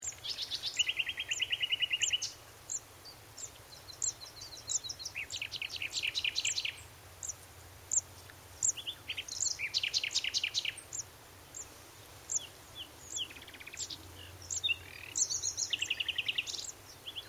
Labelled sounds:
Common Nightingale (Luscinia megarhynchos)
- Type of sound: song
- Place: La Teste-de-Buch, Gironde, Aquitaine, France
- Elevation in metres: 0
- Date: 2013-04-15 15:00